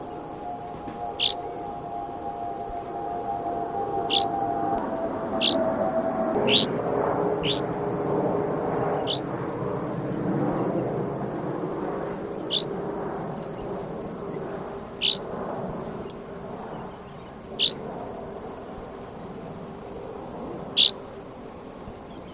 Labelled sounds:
White-winged Swallow (Tachycineta albiventer)
- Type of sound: song
- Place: Goiânia, Goiânia, State of Goiás, Brazil
- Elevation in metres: 800
- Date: 2022-07-14 04:30